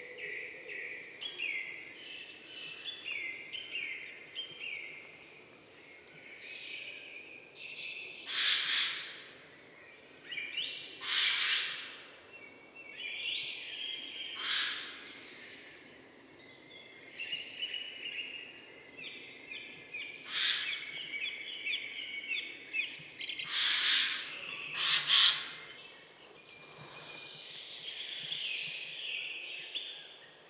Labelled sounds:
Eurasian Jay (Garrulus glandarius)